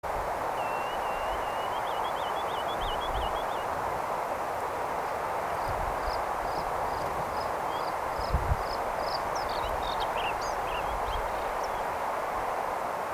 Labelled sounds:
Bluethroat (Luscinia svecica)
- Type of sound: song
- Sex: male
- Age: adult
- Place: Momskiy Natsional'nyy Ulus, Sakha Republic, Russian Federation
- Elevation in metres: 1200
- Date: 2021-06-27 02:30